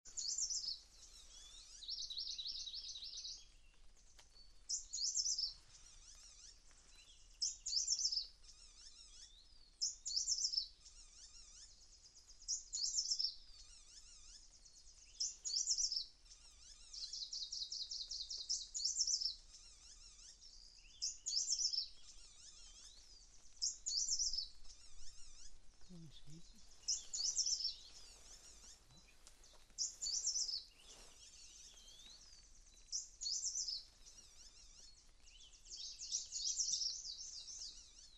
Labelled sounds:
Grey-sided Bush Warbler (Cettia brunnifrons)
- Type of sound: song
- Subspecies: umbratica
- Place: near summit, Emei Shan, Sichuan, China
- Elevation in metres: 2400
- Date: 2016-06-10 08:00
- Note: Singing from within tall scrub below second station on disused monorail